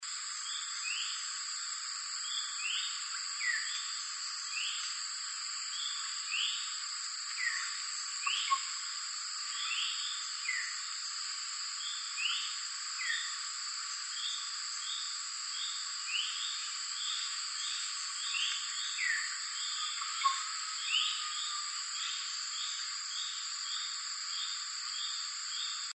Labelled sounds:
Orange-backed Troupial (Icterus croconotus)
- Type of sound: call, subsong
- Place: Camino al 20 Doradas, Colombia
- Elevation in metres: 800
- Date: 2021-03-01 15:00